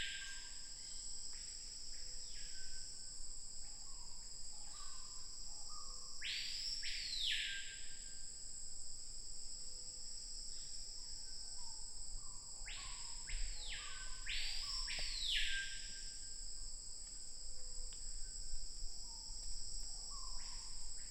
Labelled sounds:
Screaming Piha (Lipaugus vociferans)
- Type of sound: song